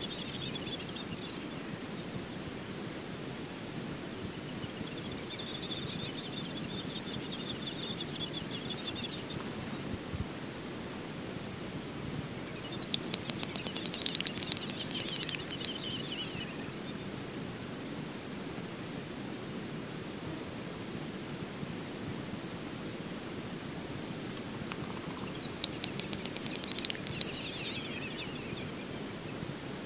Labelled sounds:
Great Snipe (Gallinago media)
- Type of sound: song